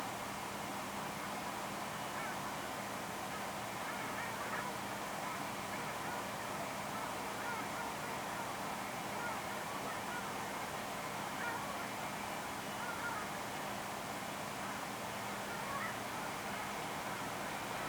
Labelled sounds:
Long-tailed Duck (Clangula hyemalis)
- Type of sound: nocturnal flight call
- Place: Skanörs södra stadspark, Vellinge Municipality, Skåne län, Sweden
- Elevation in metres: 0
- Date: 2021-04-19 23:09